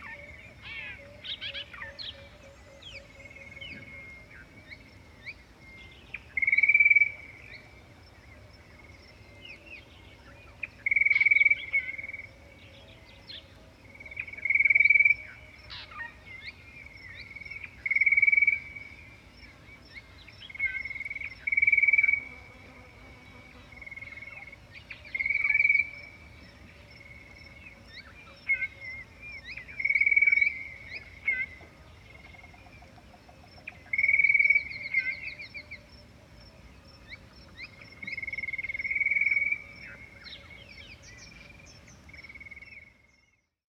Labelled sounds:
Brubru (Nilaus afer)
- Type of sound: song